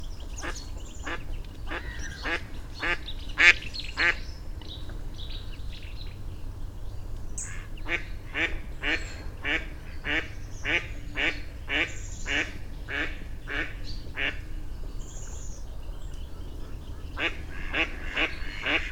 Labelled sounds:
Mallard (Anas platyrhynchos)
- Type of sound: call
- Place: Sucé-sur-Erdre, Loire-Atlantique, Pays de la Loire, Mazerolles, France
- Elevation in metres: 0
- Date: 2016-11-11 08:00
- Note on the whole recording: Recorded with Tascam DR05 and amplified parabole Wildtronics, mono model - Normalized with Audacity - 44 - Sucé-sur-Erdre, Mazerolles. Le 11 novembre 2016